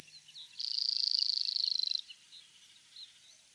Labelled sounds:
Common Grasshopper Warbler (Locustella naevia)
- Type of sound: call
- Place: Lawki Swamp, Biebrza NP, Gm. Trzcianne, moniecki, podlaskie, Poland
- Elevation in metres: 100
- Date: 2020-05-19 19:35